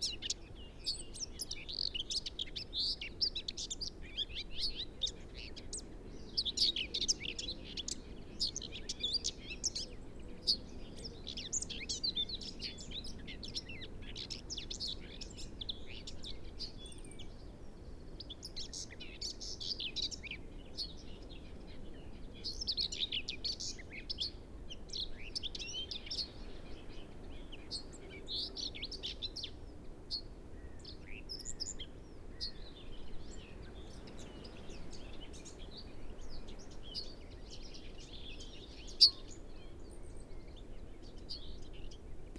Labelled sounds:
Common Whitethroat (Curruca communis)